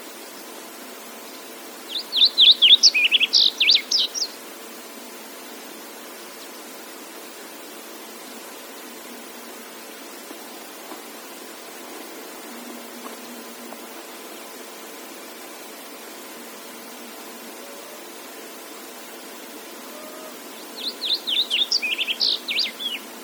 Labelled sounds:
Southern Yellowthroat (Geothlypis velata)
- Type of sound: song